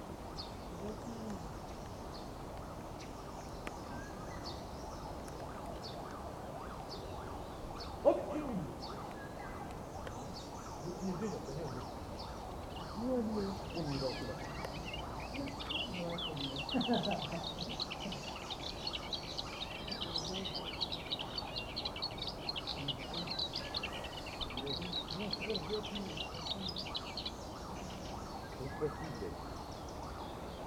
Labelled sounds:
Booted Warbler (Iduna caligata)
- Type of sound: song